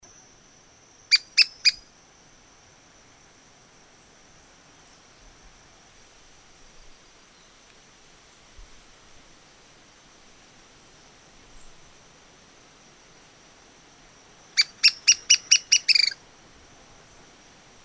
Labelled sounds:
Plumbeous-crowned Tyrannulet (Phyllomyias plumbeiceps)
- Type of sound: call, song
- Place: Wildsumaco, 5km NW Guagua Sumaco, Napo, Ecuador
- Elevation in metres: 1450
- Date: 2011-01-26 15:20
- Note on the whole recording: On edge of primary forest